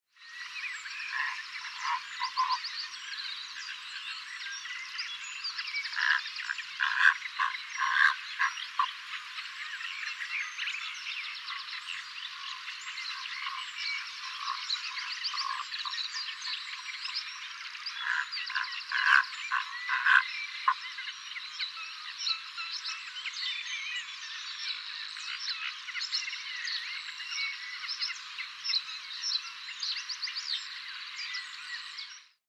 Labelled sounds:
Purple Heron (Ardea purpurea)